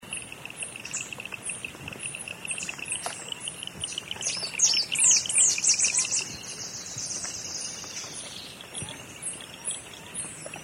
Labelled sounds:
Choco Brushfinch (Atlapetes crassus)
- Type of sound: song
- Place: Pichincha: Tandayapa ridge 3 km SSW Tandayapa, Ecuador
- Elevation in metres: 2300
- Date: 1997-09-14 06:05